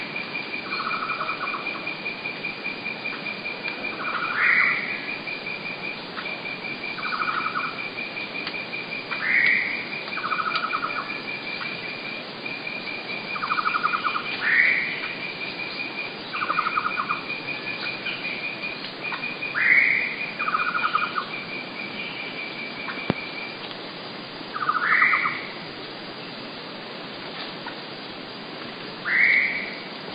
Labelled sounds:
Thrush-like Antpitta (Myrmothera campanisona)
- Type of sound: alarm call
- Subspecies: modesta
- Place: La Sevilla, Flanco Oriental Serranía de los Churumbelos-Piamonte, Cauca, Colombia
- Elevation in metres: 600
- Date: 2017-01-25 16:38
- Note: Interior de bosque primario